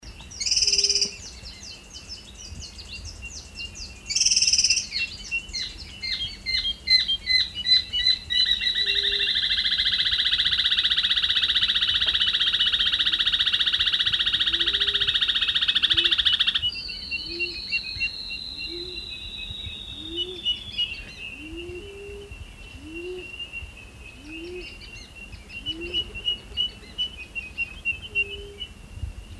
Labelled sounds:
Brown-rumped Tapaculo (Scytalopus latebricola)
- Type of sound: call, song
- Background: Myioborus flavivertex (song), Patagioenas fasciata (song), Geotrygon linearis (song), Grallaria rufula (song), Synallaxis fuscorufa (song)
- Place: Magdalena: San Lorenzo ridge, Sierra Nevada de Santa Marta, Colombia
- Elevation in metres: 2600
- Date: 2007-02-12 06:13
- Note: Humid forest. Krabbe (2008) cut 7. Tape reference: B 614-618